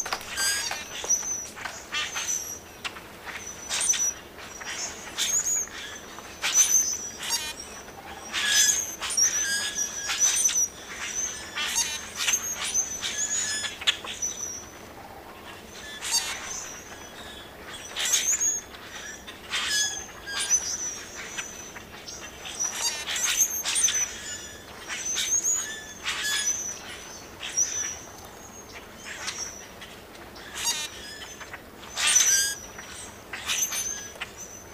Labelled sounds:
Common Grackle (Quiscalus quiscula)